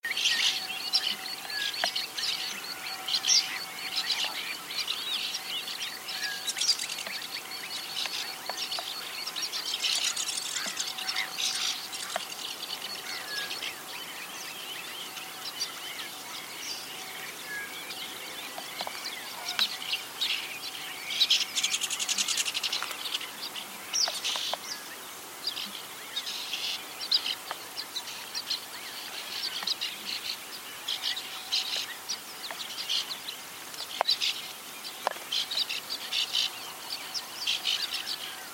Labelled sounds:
Brown-throated Martin (Riparia paludicola)
- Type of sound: call
- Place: Port Elizabeth, Port Elizabeth, Eastern Cape, South Africa
- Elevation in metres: 10
- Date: 2015-08-31 04:30